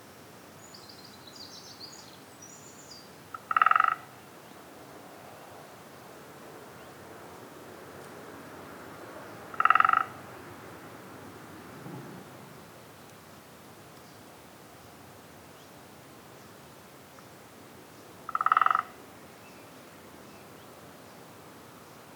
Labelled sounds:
Great Spotted Woodpecker (Dendrocopos major)
- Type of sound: drumming